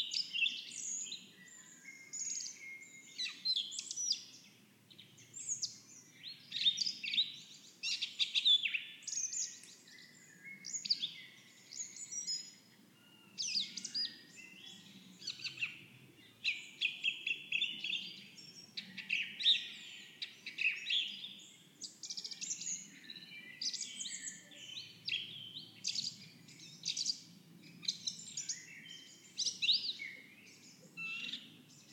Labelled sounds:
Song Thrush (Turdus philomelos)
- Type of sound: song